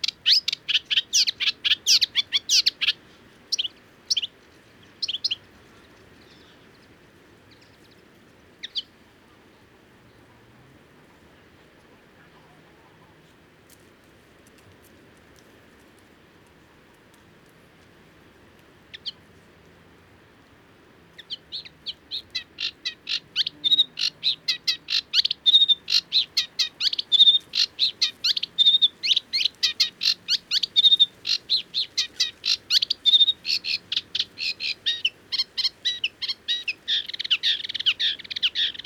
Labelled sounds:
Eurasian Reed Warbler (Acrocephalus scirpaceus)
- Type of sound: song